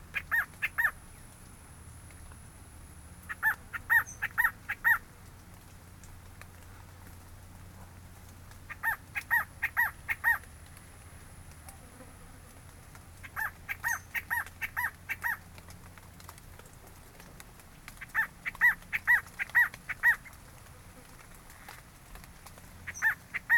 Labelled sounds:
Rio Branco Antbird (Cercomacra carbonaria)
- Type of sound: song